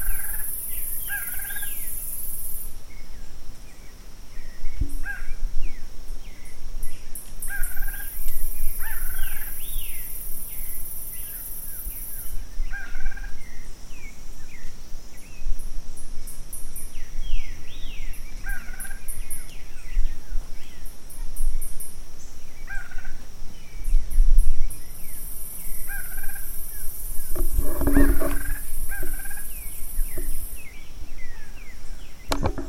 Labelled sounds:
Black-crowned Antshrike (Thamnophilus atrinucha)
- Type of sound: alarm call